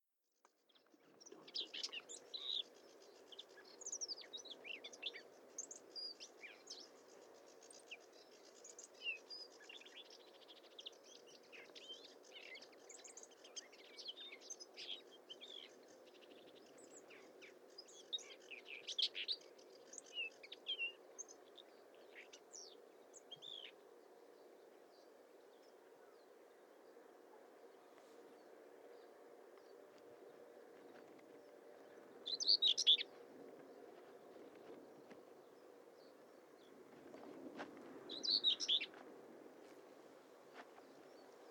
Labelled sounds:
Common Whitethroat (Curruca communis)
- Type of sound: imitation, song, mimicry/imitation
- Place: Tacumshane, Wexford, County Wexford, Ireland
- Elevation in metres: 0
- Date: 2022-05-07 17:00